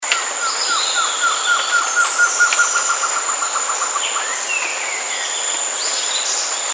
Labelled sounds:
White-tailed Trogon (Trogon chionurus)
- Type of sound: song
- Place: NW of La Celica, Pichincha, Ecuador
- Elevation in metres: 200
- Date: 2001-02-19 09:00